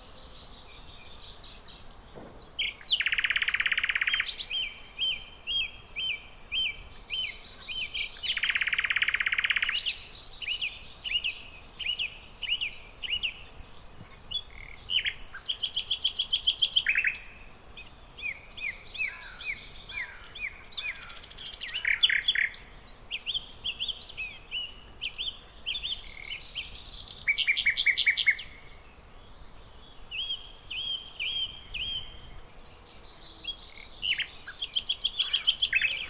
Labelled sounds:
Common Nightingale (Luscinia megarhynchos)
- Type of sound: song